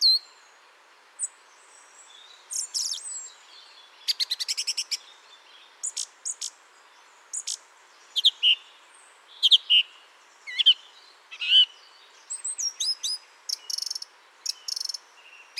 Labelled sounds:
Song Thrush (Turdus philomelos)
- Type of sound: song